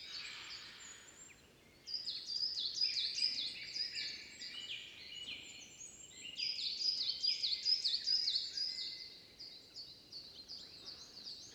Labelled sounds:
Coal Tit (Periparus ater)
- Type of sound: song